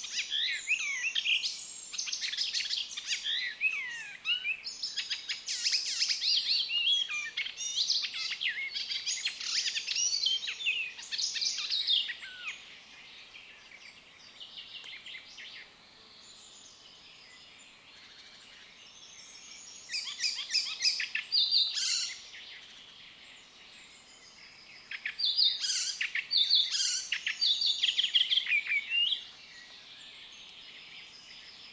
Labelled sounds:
Icterine Warbler (Hippolais icterina)
- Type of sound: song